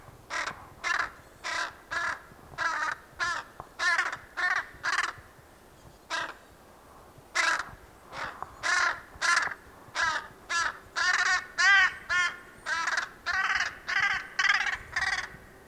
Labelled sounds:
Carrion Crow (Corvus corone)
- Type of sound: call
- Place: Rechka Mishiha village at Baikal Ringing Station, Tankhoy, Irkutsk, Russian Federation
- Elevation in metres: 461
- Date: 2018-05-26 13:50